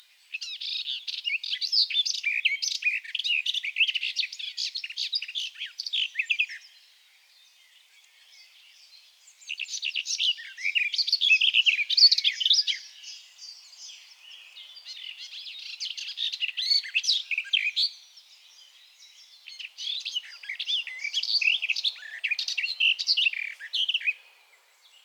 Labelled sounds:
Garden Warbler (Sylvia borin)
- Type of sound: song
- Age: adult
- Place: Offenbach (near Langen (Hessen)), Darmstadt, Hessen, Germany
- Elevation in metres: 100
- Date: 2023-05-07 10:30